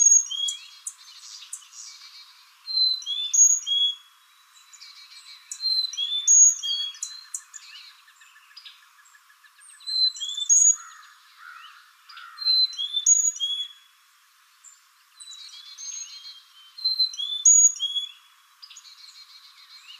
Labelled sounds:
Carolina Chickadee (Poecile carolinensis)